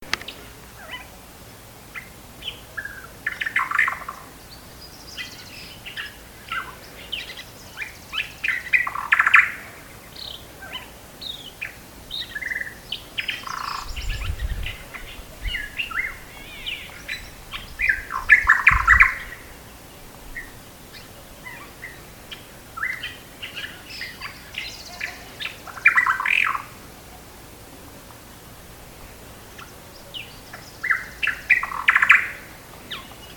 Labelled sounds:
Eastern Nicator (Nicator gularis)
- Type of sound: song
- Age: adult
- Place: Berg-en-dal Rest Camp, Kruger National Park, South Africa
- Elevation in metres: 380
- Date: 2019-10-17 14:00
- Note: An adult bird calling over prolonged periods from within a dense thicket